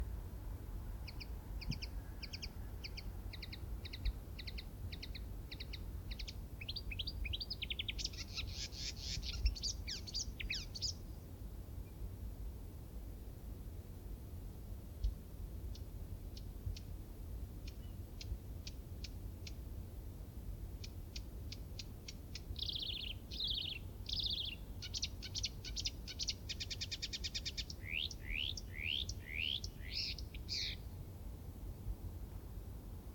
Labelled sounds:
Marsh Warbler (Acrocephalus palustris)
- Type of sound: song
- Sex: male
- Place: Hatlestad, Bergen, Vestland, Norway
- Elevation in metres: 120
- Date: 2023-06-21 00:30